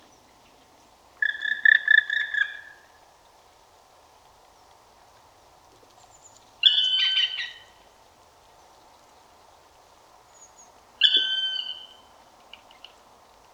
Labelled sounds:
Black Woodpecker (Dryocopus martius)
- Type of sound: call, flight call
- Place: Sandemar, Österhaninge, Södermanland, Sweden
- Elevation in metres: 10
- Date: 2020-01-05 10:02